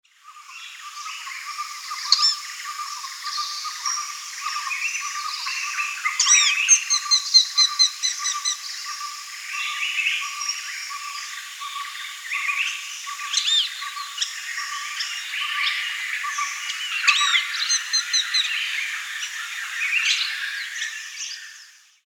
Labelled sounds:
Heart-spotted Woodpecker (Hemicircus canente)
- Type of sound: call
- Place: Khao Yai National Park, Nakhon Ratchasima, Thailand
- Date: 1998-02-17